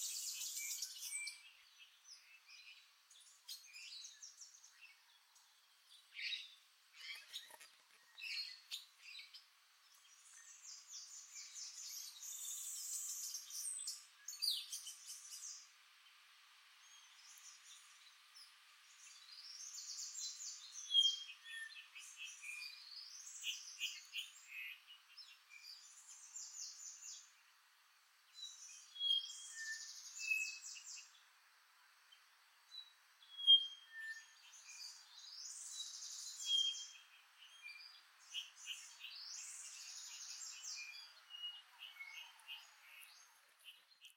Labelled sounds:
Brown-throated Wattle-eye (Platysteira cyanea)
- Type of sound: song